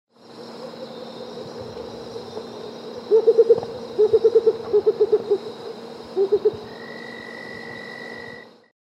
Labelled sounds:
Amazonian Motmot (Momotus momota)
- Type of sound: call
- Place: El Pauji road, Bolivar, Venezuela
- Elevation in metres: 750
- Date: 2002-07-31 05:30
- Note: ID certainty 100%. (Archiv. tape 156 side A track 46 seq. A)